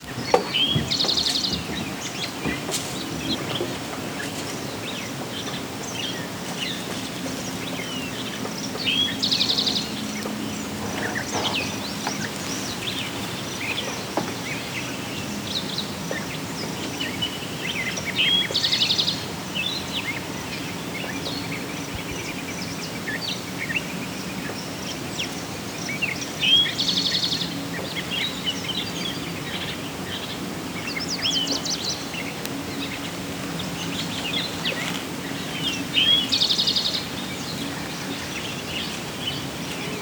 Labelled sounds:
Eastern Towhee (Pipilo erythrophthalmus)
- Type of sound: song
- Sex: male
- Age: adult
- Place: Buckhorn SP, Juneau County, Wisconsin, United States
- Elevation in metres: 280
- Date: 2023-06-21 20:31